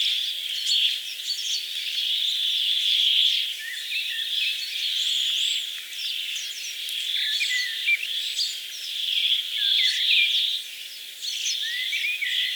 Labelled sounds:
Brambling (Fringilla montifringilla)
- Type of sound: song